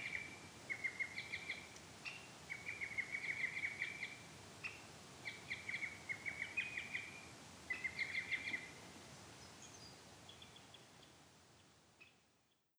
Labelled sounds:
Red Crossbill (Loxia curvirostra)